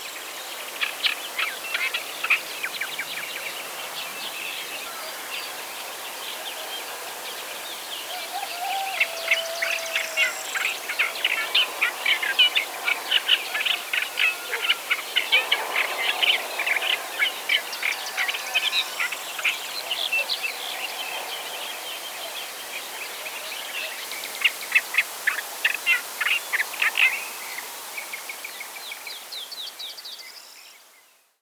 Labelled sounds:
Olive-tree Warbler (Hippolais olivetorum)
- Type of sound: song